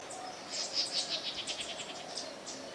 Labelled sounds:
Yellow-throated Vireo (Vireo flavifrons)
- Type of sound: song
- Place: Chinandega, Chinandega, Nicaragua
- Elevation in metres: 60
- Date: 2016-11-25 06:00